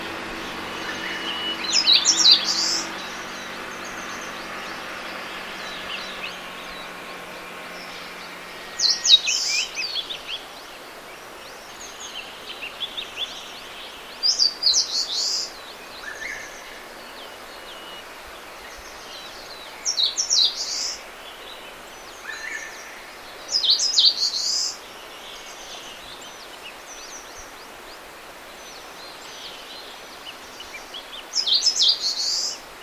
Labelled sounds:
Eastern Crowned Warbler (Phylloscopus coronatus)
- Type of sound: song
- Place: Foping Nature Reserve, Qinling Mountains, Shaanxi, China
- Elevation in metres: 1600
- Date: 2015-05-28 09:30